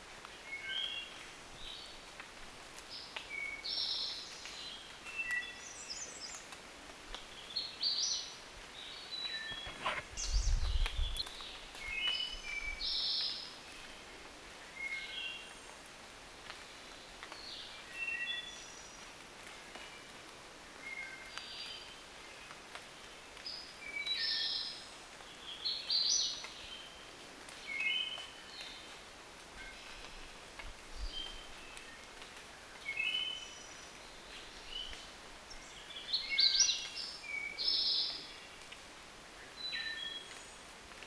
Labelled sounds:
Hooded Warbler (Setophaga citrina)
- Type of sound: song